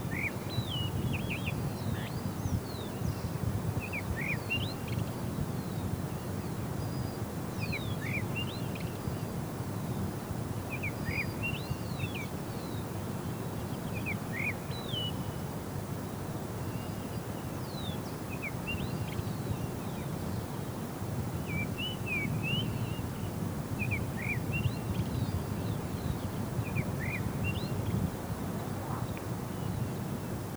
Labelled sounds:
Great Thrush (Turdus fuscater)
- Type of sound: song